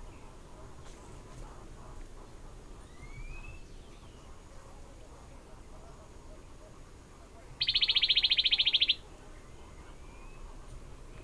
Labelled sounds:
Mangrove Vireo (Vireo pallens)
- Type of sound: call